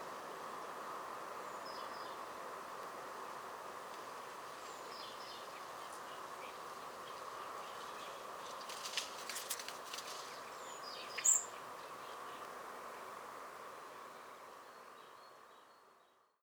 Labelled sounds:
Common Blackbird (Turdus merula)
- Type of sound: call